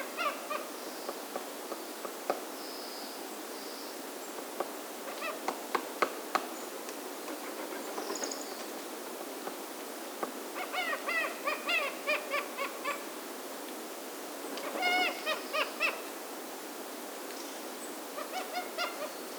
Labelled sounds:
Magellanic Woodpecker (Campephilus magellanicus)